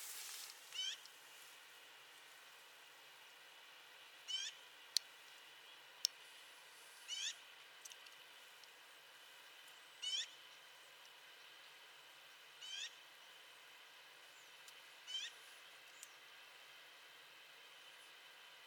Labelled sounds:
Black-billed Magpie (Pica hudsonia)
- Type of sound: call
- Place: Fort Collins, Larimer County, Colorado, United States
- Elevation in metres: 1600
- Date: 2016-03-31 18:45